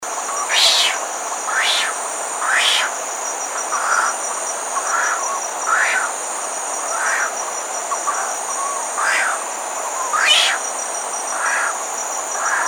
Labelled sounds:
Pale-vented Bush-hen (Amaurornis moluccana)
- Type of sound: song
- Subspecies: ruficrissa
- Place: 8 km SE of Tabubil, Western Province, Papua New Guinea
- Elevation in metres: 360
- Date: 2007-06-18 17:56